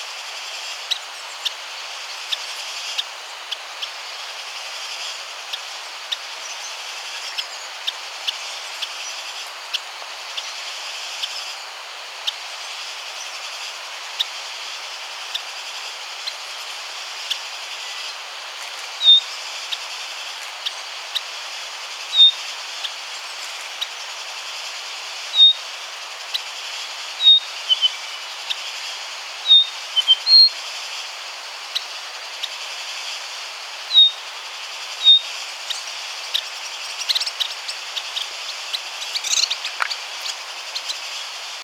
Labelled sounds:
Black-chinned Yuhina (Yuhina nigrimenta)
- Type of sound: call
- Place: Emei Feng, Fujian, China
- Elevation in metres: 950
- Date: 2014-04-14 08:15